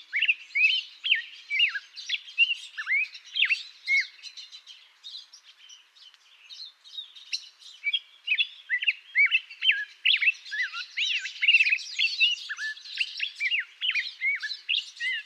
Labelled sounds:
Black-headed Grosbeak (Pheucticus melanocephalus)